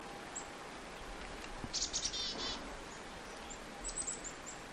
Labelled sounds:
Black-capped Chickadee (Poecile atricapillus)
- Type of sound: call
- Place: Quebec, Communauté-Urbaine-de-Québec, Quebec, Canada
- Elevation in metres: 220
- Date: 2014-02-07 09:30